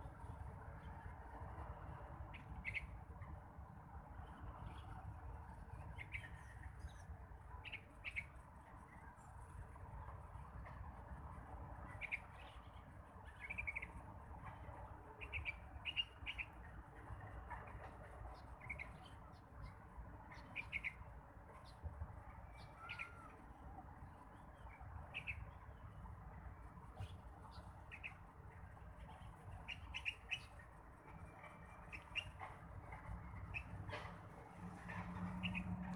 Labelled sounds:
Yellow-vented Bulbul (Pycnonotus goiavier)
- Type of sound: call